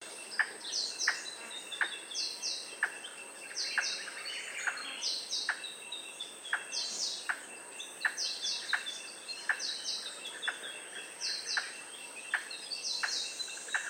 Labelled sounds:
Western Nicator (Nicator chloris)
- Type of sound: call
- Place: Ankwadum, Abuakwa South, Eastern Region, Ghana
- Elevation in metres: 420
- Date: 2023-01-10 08:00